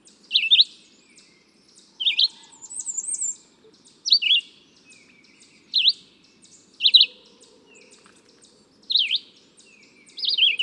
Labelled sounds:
Bay-breasted Warbler (Setophaga castanea)
- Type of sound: song
- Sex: male
- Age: adult
- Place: Lancy Brook Wetlands Brookline / Mason, Hillsborough County, New Hampshire, United States
- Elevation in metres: 110
- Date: 2021-05-16 06:00
- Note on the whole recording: The Northern Flicker and Red-eyed Vireo just burst into songs and calls once I turned on the recorder just overwhelming the Bay-breasted Warblers song